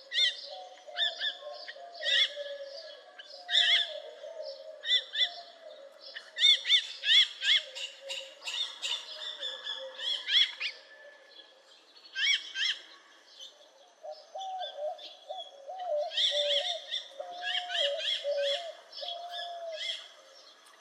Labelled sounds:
Great-tailed Grackle (Quiscalus mexicanus)